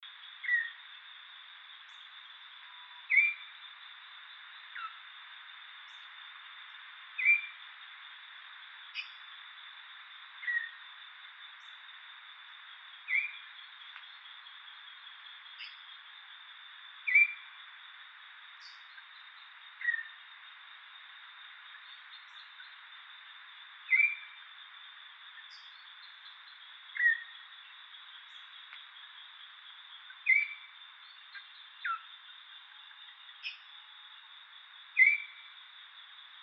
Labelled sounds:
La Selle Thrush (Turdus swalesi)
- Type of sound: song
- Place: Zapoten, Dominican Republic
- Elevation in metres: 1600
- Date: 2016-03-16 16:30